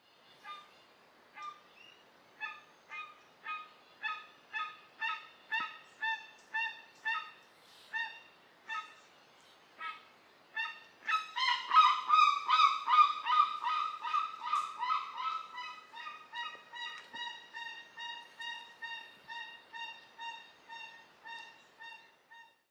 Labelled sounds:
Crested Guan (Penelope purpurascens)
- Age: adult
- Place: Pocosol, Children's Eternal Rainforest, Costa Rica
- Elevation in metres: 800
- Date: 2021-01-03 05:00
- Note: vocalizations at first light